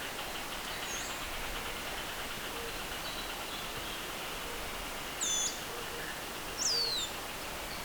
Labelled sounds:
Black Saw-wing (Psalidoprocne pristoptera)
- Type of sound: song
- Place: Suni camp, Chita Forest, southern Udzungwa Scarp, Tanzania
- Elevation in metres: 1502
- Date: 2019-07-09 17:46